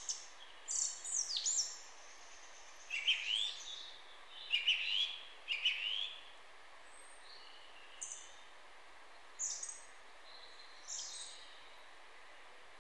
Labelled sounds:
Song Thrush (Turdus philomelos)
- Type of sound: song